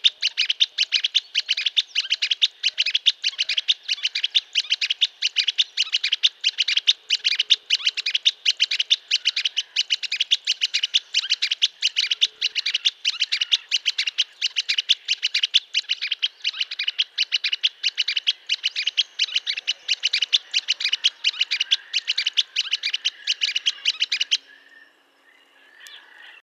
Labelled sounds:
Greater Wagtail-Tyrant (Stigmatura budytoides)